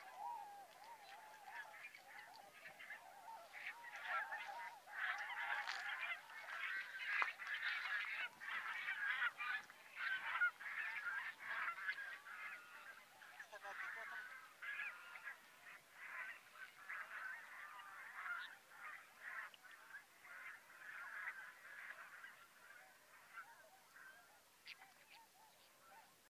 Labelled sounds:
Tundra Swan (Cygnus columbianus)